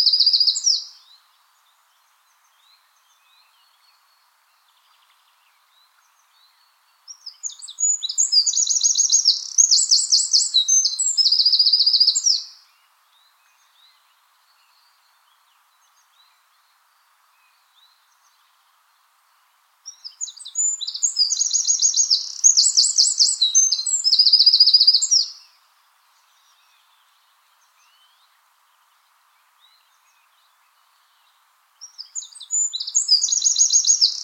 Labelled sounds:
Eurasian Wren (Troglodytes troglodytes)
- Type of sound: song